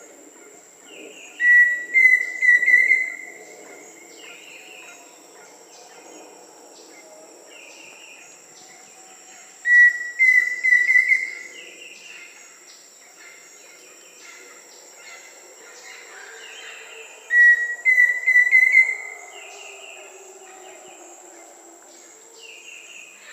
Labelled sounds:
Pheasant Cuckoo (Dromococcyx phasianellus)
- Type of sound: song
- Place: Pipeline Road, Colon, Panama
- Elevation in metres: 100
- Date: 2019-01-31 07:30